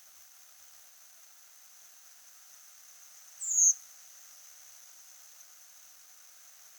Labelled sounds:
Redwing (Turdus iliacus)
- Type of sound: nocturnal flight call
- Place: Tacumshin Lake (East End), County Wexford, Ireland
- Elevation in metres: 0
- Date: 2024-03-03 05:30